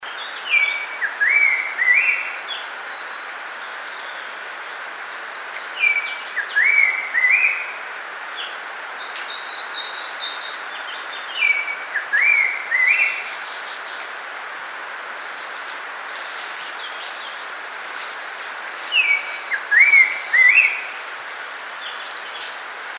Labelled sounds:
Barred Laughingthrush (Ianthocincla lunulata)
- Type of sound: song
- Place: Wu Yi-Peng, Sichuan, China
- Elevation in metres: 2550
- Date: 2006-04-26 09:30